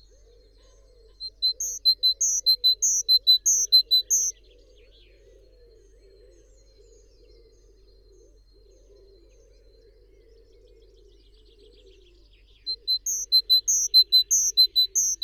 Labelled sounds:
Great Tit (Parus major)
- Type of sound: song